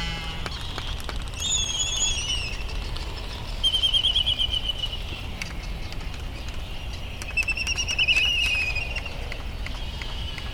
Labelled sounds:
Laysan Albatross (Phoebastria immutabilis)